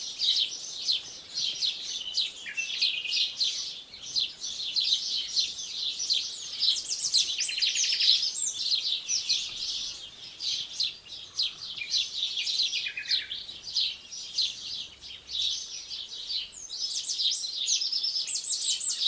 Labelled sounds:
House Sparrow (Passer domesticus)